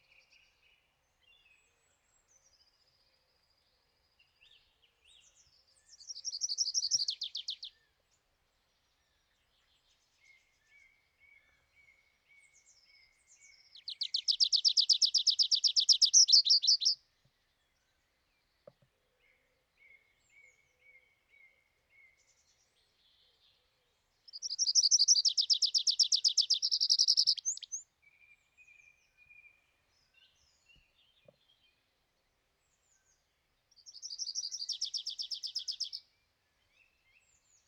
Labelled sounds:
Tree Pipit (Anthus trivialis)